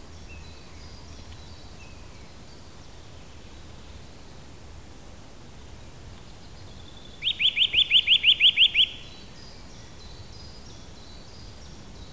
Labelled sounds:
Eurasian Nuthatch (Sitta europaea)
- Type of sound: song